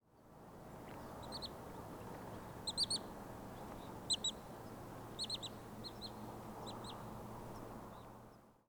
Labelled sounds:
Wood Sandpiper (Tringa glareola)
- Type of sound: flight call
- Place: Gmina Krzywiń (near Krzywiń), Powiat kościański, Wielkopolskie, Poland
- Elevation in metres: 70
- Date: 2021-08-12 06:35